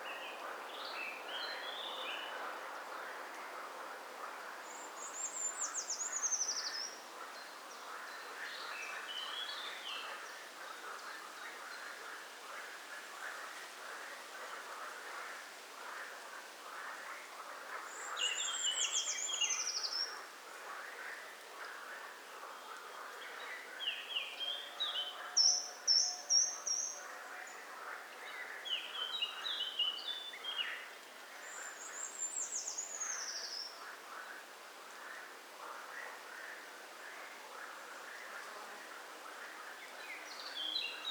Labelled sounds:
Eurasian Treecreeper (Certhia familiaris)
- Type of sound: song